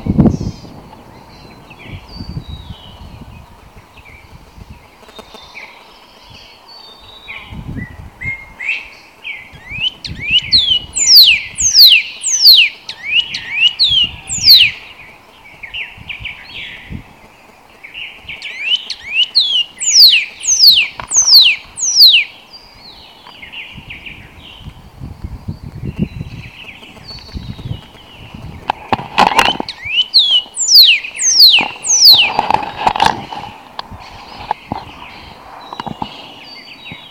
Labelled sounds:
Vermilion Cardinal (Cardinalis phoeniceus)
- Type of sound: song